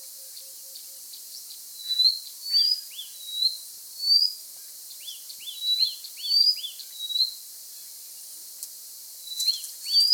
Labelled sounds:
Eastern Black-headed Batis (Batis minor)
- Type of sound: song